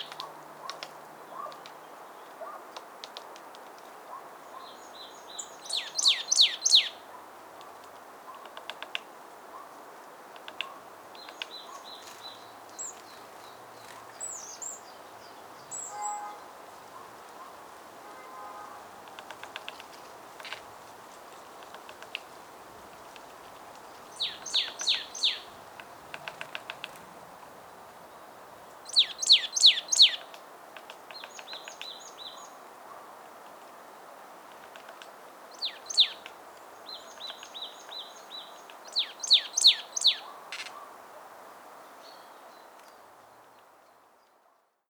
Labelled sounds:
Marsh Tit (Poecile palustris)